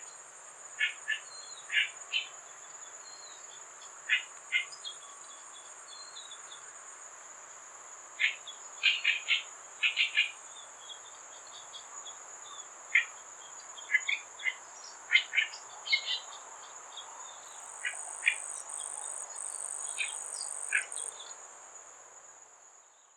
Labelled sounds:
Oriental Reed Warbler (Acrocephalus orientalis)
- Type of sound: subsong